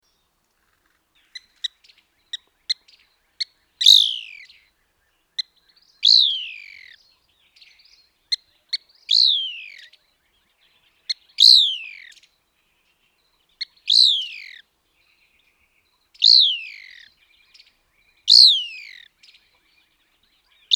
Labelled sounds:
Couch's Kingbird (Tyrannus couchii)
- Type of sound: call
- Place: Rio Grande Village, Big Bend National Park, Brewster Co., Texas, United States
- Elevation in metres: 550
- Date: 2012-04-15 07:10